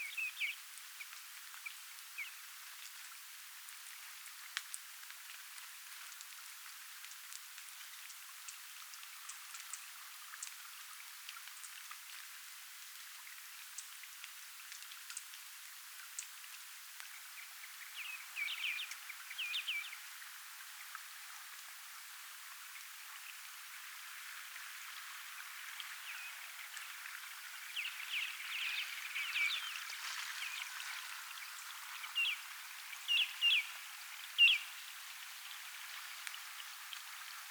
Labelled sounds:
Brown Bullfinch (Pyrrhula nipalensis)
- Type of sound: call